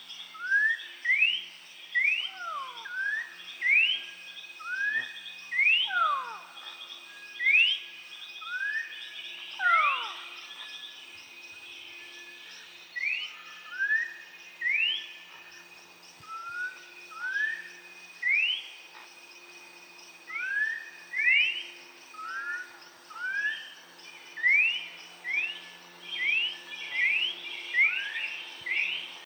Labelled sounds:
Orange-backed Troupial (Icterus croconotus)
- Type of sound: song